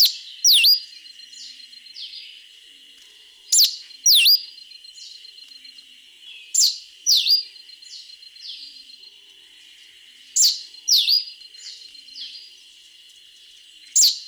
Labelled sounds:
Santa Marta Brushfinch (Atlapetes melanocephalus)
- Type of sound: dawn song